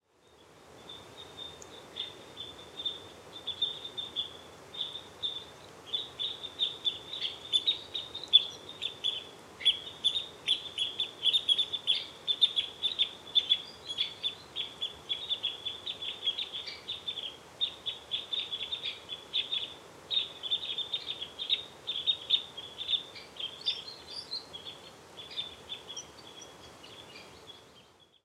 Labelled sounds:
Parrot Crossbill (Loxia pytyopsittacus)
- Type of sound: flight call
- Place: Norum, Robertsfors Ö, Robertsfors Municipality, Västerbottens län, Sweden
- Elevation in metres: 0
- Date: 2023-10-18 10:00
- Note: SNR 41dB (ISO/ITU). Call type N21